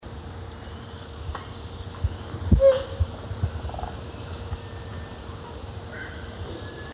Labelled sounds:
Spangled Cotinga (Cotinga cayana)
- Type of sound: song, display song
- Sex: male
- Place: Madre de Dios: Río Madre de Dios: ca. 15 km E Puerto Maldonado, Peru
- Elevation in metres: 250
- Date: 2000-07-20 17:15